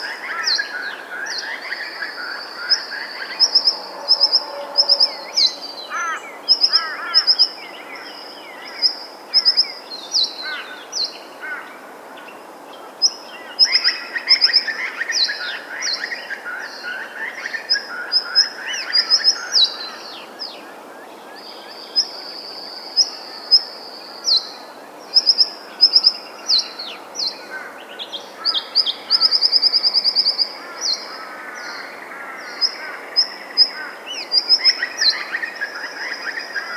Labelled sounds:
White-throated Honeyeater (Melithreptus albogularis)
- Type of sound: song
- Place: Mooloolah River NP, Sippy Downs, Queensland, Australia
- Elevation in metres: 10
- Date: 2015-07-08 06:54